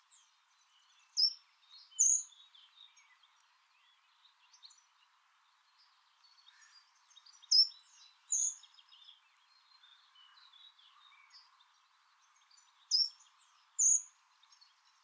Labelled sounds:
Short-toed Treecreeper (Certhia brachydactyla)
- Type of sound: call
- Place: Oder-Spree (near Storkow (Mark)), Brandenburg, Germany
- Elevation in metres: 40
- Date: 2020-05-05 05:31